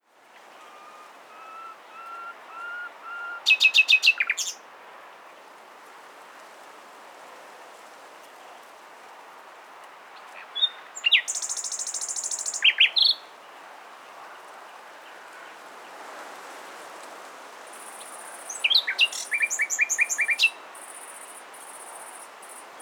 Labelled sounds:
Common Nightingale (Luscinia megarhynchos)
- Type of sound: song
- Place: Fournes, Gard, Occitanie, France
- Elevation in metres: 160
- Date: 2017-06-05 16:05
- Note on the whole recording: Same bird as XC396954. Also Tettigonia viridissima bushcricket in the backgorund. High-pass filtered (1000Hz, 6dB)